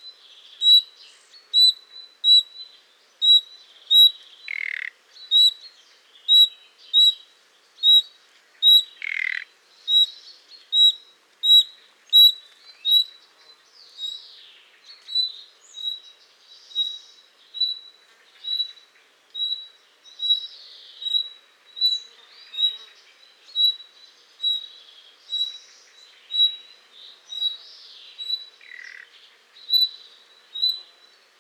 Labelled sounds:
Common Nightingale (Luscinia megarhynchos)
- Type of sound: alarm call